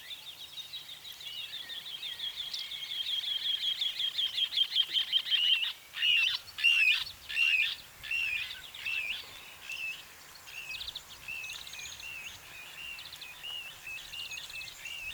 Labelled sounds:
Little Ringed Plover (Charadrius dubius)
- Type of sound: display flight